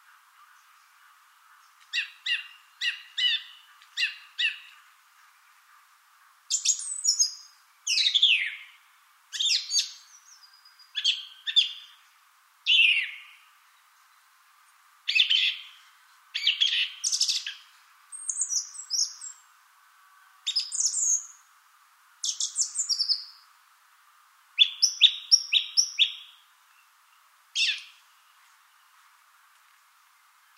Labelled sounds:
Song Thrush (Turdus philomelos)
- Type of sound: song